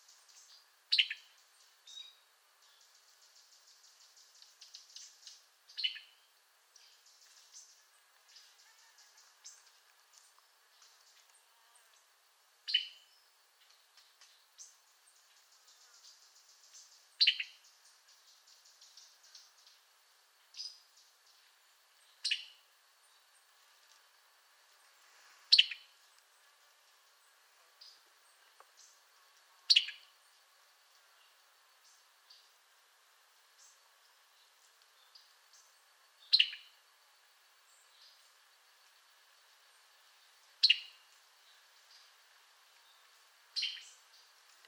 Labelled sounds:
Summer Tanager (Piranga rubra)
- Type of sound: call